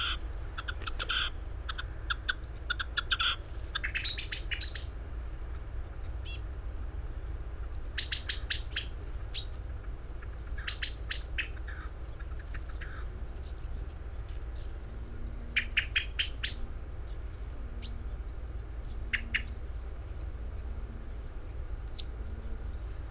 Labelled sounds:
Common Blackbird (Turdus merula)
- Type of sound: alarm call, call
- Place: Ryedale District (near West Lutton), North Yorkshire, England, United Kingdom
- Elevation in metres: 90
- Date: 2011-10-02 07:58